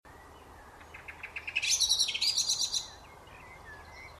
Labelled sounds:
Common Blackbird (Turdus merula)
- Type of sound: alarm call
- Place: Handschuhsheimer Feld, (near Heidelberg), Baden-Württemberg, Germany
- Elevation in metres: 110
- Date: 2019-05-23 16:21